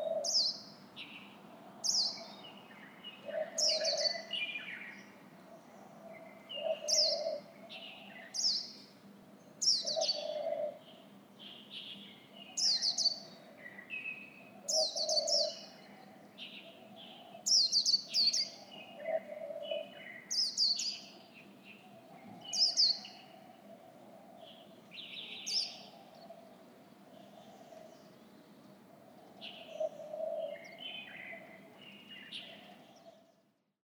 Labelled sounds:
Swinhoe's White-eye (Zosterops simplex)